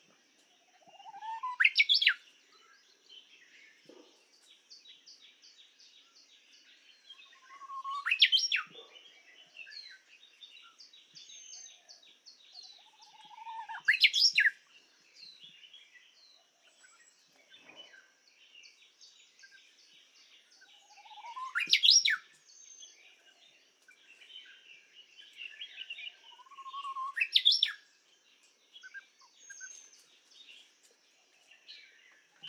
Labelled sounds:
Manchurian Bush Warbler (Horornis canturians)
- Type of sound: song
- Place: Pak Sha O, Sai Kung District, New Territories, Hong Kong, China
- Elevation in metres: 70
- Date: 2020-03-01 07:30
- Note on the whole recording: Dense shrub. Normalised, 6dB NR